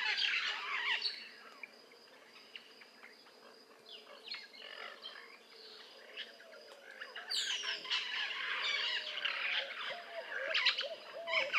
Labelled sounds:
White-fronted Amazon (Amazona albifrons)
- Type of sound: call